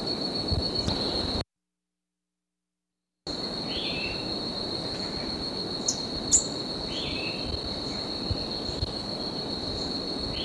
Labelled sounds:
Bronzy Inca (Coeligena coeligena)